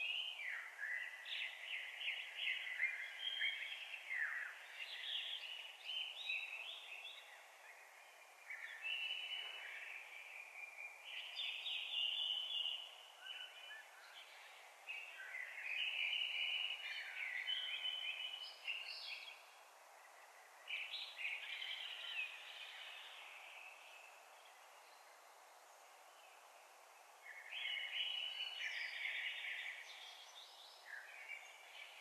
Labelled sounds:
Chinese Blackbird (Turdus mandarinus)